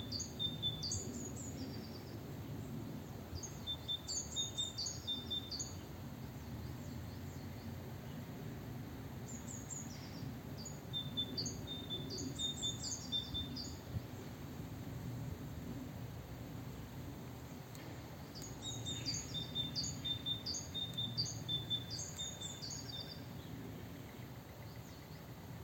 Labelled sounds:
Great Tit (Parus major)